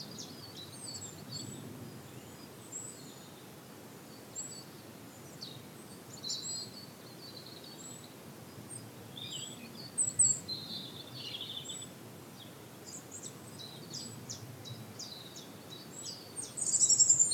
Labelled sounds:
European Robin (Erithacus rubecula)